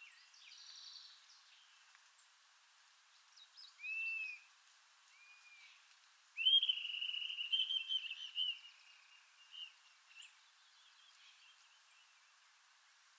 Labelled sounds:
Dusky-capped Flycatcher (Myiarchus tuberculifer)